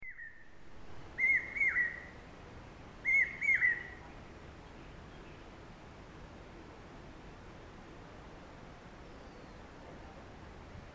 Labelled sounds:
Common Hawk-Cuckoo (Hierococcyx varius)
- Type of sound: call
- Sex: male
- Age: adult
- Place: Zoo (near Dhaka), Dhaka District, Dhaka Division, Bangladesh
- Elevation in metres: 20
- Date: 2021-02-28 10:00